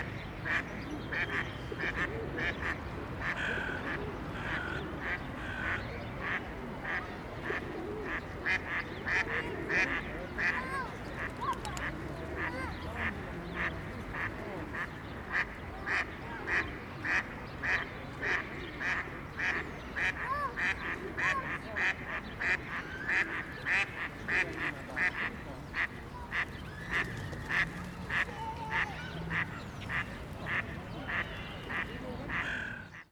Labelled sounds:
Mallard (Anas platyrhynchos)